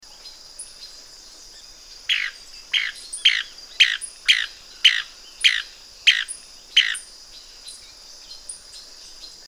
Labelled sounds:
Golden-winged Tody-Flycatcher (Poecilotriccus calopterus)
- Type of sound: song
- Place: Nuevo Paraiso, Zamora-Chinchipe, Ecuador
- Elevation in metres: 940
- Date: 2011-08-14 09:00